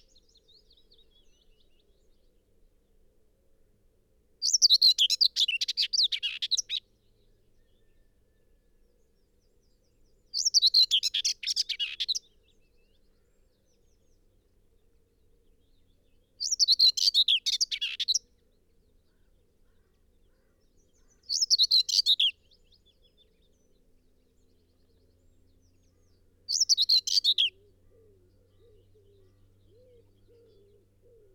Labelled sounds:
Common Whitethroat (Curruca communis)
- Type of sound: song